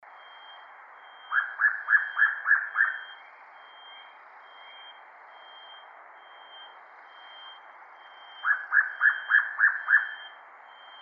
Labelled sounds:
Azure-breasted Pitta (Pitta steerii)
- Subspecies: coelestis
- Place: Trail to plateau, Samar National Park HQ, Eastern Visayas, Philippines
- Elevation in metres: 260
- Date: 2020-02-17 16:53